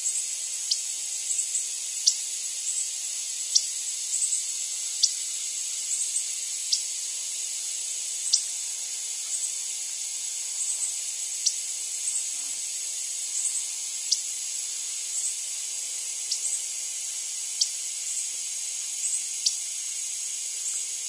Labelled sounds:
Painted Bunting (Passerina ciris)
- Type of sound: begging call